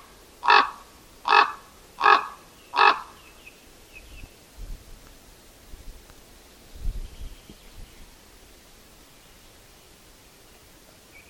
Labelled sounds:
Northern Raven (Corvus corax)
- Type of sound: call